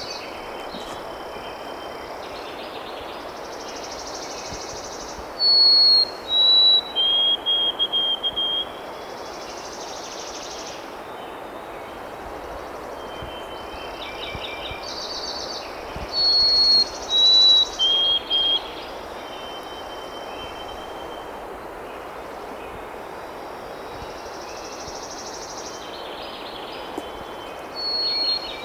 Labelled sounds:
White-throated Sparrow (Zonotrichia albicollis)
- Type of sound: song